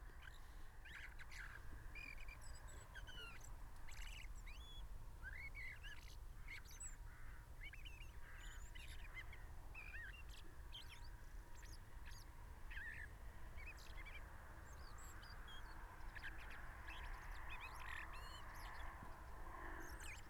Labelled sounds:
Common Blackbird (Turdus merula)
- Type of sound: subsong
- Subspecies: merula
- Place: Ryedale District, (near Helperthorpe), North Yorkshire, England, United Kingdom
- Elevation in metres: 80
- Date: 2019-10-13 07:28